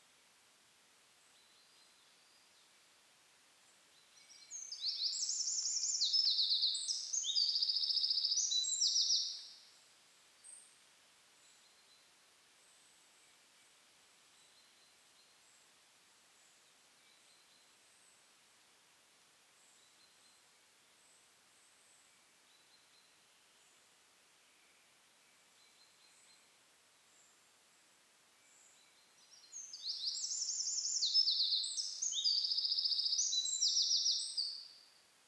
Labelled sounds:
Eurasian Wren (Troglodytes troglodytes)
- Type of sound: song